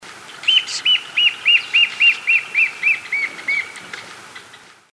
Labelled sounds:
Great Xenops (Megaxenops parnaguae)
- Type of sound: song
- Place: Palmeiras, Chapada Diamantina, Bahia., Brazil
- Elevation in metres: 800
- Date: 1999-05-04 07:31
- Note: Caatinga. After playback. This vocalization is given spontaneously at irregular intervals throughout the day. It may be a territorial song. This is Song A in our DVD-ROM 'Birds of Brazil'